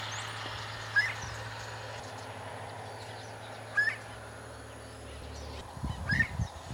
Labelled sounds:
Elegant Quail (Callipepla douglasii)
- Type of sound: song
- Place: Bachomobempo, Ahome, Sinaloa, Mexico
- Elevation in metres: 10
- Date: 2020-07-31 09:00
- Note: En la zona se observó a un grupo de 15 individuos aproximadamente, posterior a la observación se realizó la grabación